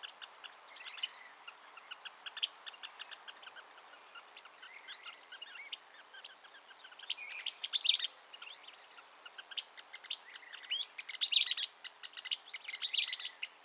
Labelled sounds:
Western Kingbird (Tyrannus verticalis)
- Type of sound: dawn song